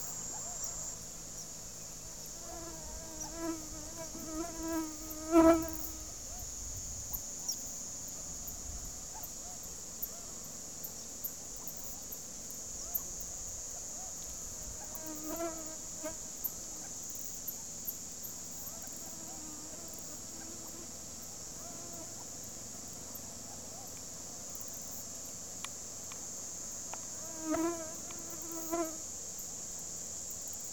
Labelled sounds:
South American Painted-snipe (Nycticryphes semicollaris)